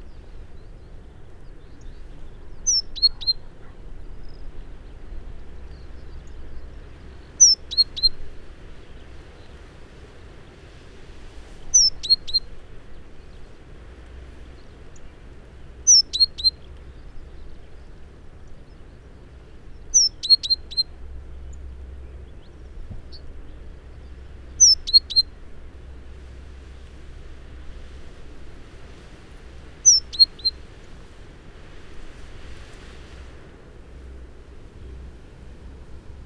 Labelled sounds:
Great Tit (Parus major)
- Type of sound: call